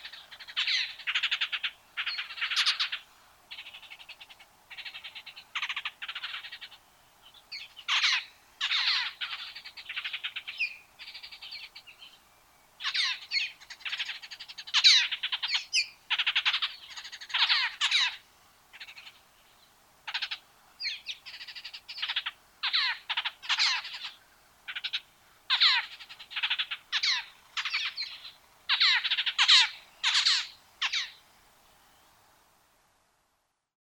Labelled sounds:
Austral Blackbird (Curaeus curaeus)
- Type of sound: call